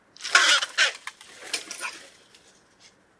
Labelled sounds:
Hooded Crow (Corvus cornix)
- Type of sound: call
- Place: Berlin-Kreuzberg, Germany
- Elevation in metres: 40
- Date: 2022-08-29 07:50